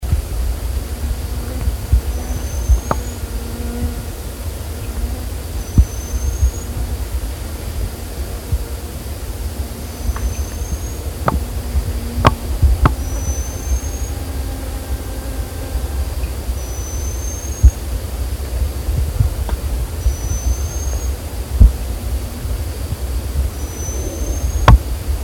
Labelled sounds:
Black-streaked Puffbird (Malacoptila fulvogularis)
- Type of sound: song
- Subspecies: fulvogularis
- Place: Zamora-Chinchipe: near Panguri, Ecuador
- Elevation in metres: 1950
- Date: 2006-09-24 09:00